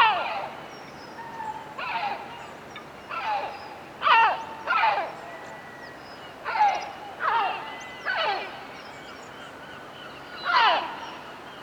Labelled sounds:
European Herring Gull (Larus argentatus)
- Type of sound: nocturnal flight call